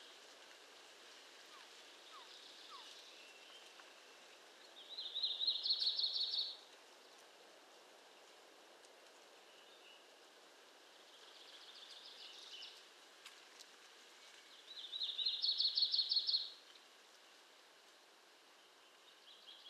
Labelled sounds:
Painted Whitestart (Myioborus pictus)
- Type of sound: song